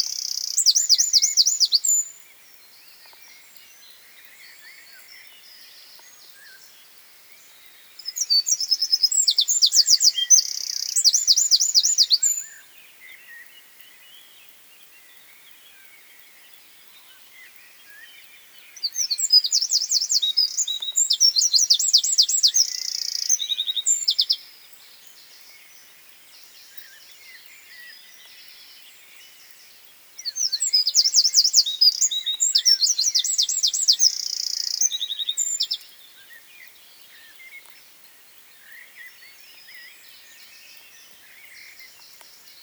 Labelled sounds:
Eurasian Wren (Troglodytes troglodytes)
- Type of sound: song